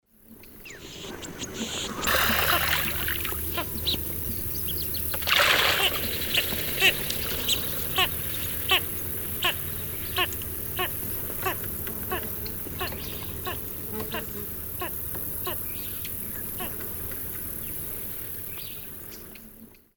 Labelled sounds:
Blue-winged Teal (Spatula discors)
- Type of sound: flight call, take-off and flight calls
- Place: Guayas: "Ecuasal", near Salinas, Santa Elena Peninsula, Ecuador
- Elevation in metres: 10
- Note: Moore et al. 2013: Bird Sounds of Ecuador DVD 4 pairs